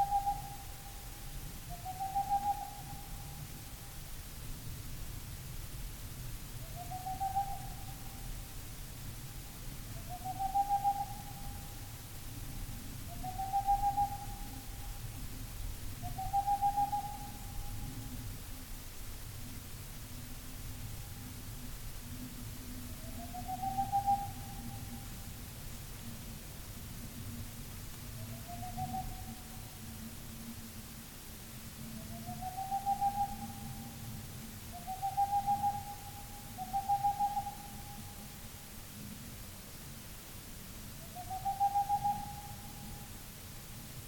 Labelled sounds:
Boreal Owl (Aegolius funereus)
- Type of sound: song